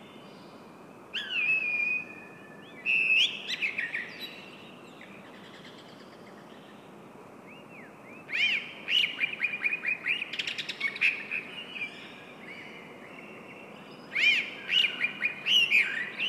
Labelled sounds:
Chinese Blackbird (Turdus mandarinus)